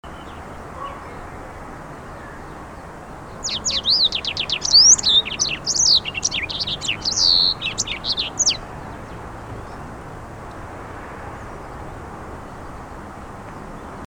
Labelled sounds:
Yellow Canary (Crithagra flaviventris)
- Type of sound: song
- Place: Polytechnic of Nambia, Windhoek, Namibia
- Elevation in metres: 1700
- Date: 2013-10-31 08:06
- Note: High-pass filter for traffic noise. Single song bout of a bird that was singing for a bit of time already, with 8sec silence intervals, but suddenly flew off